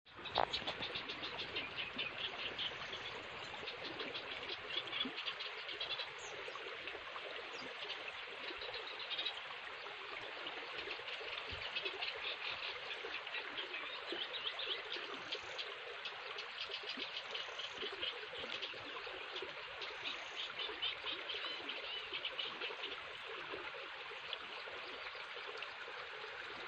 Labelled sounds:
African Reed Warbler (Acrocephalus baeticatus)
- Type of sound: song
- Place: Mandegee farm, oloitoktok, Kenya
- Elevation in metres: 1500
- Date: 2020-02-12 12:07
- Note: heard in reeds